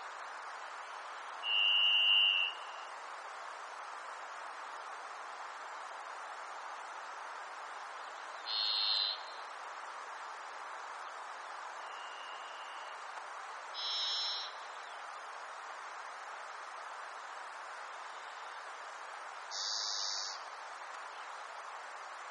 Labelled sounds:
Varied Thrush (Ixoreus naevius)
- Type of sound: song